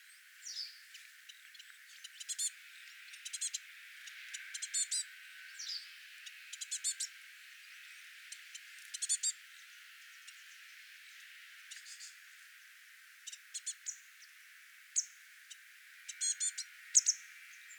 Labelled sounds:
Coal Tit (Periparus ater)
- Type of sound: call